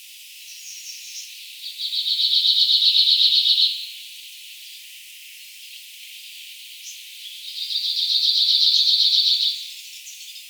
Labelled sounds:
Arctic Warbler (Phylloscopus borealis)
- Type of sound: song